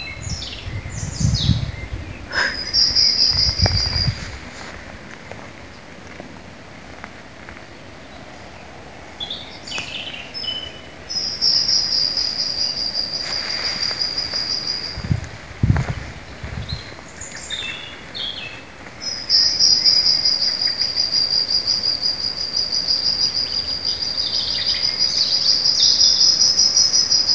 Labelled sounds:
European Robin (Erithacus rubecula)
- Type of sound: aberrant song